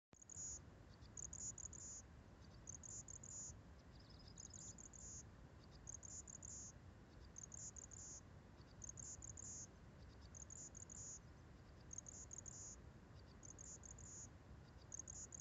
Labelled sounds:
West Himalayan Bush Warbler (Locustella kashmirensis)
- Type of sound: song
- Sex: male
- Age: adult
- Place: Satrundi, Chamba, Himachal Pradesh, India
- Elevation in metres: 3600
- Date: 2018-07-20 13:33
- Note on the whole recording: An individual belonging to buff breasted morph was seen singing on the mountain slopes covered with dwarf Rhododendroun (Rhododendron anthopogon) and herbacious growth mainly senecio jacquemontianus